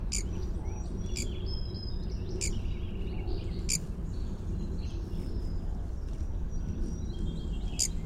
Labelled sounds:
Berylline Hummingbird (Saucerottia beryllina)
- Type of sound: call
- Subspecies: viola
- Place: La cantera Oriental REPSA CU Mexico DF, Mexico
- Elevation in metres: 2300
- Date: 2016-03-16 07:00
- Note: wildtronics, bird taking bath